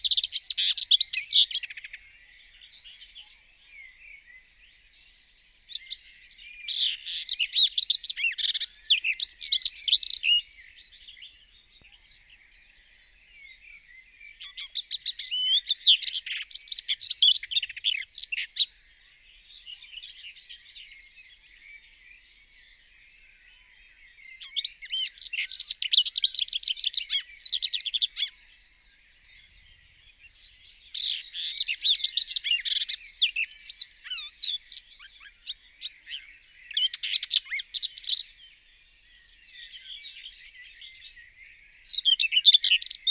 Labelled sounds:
Common Whitethroat (Curruca communis)